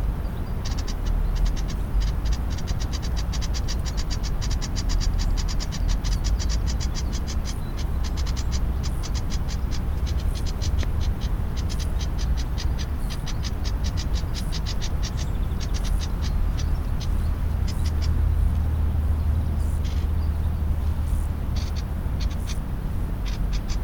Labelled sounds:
Eurasian Reed Warbler (Acrocephalus scirpaceus)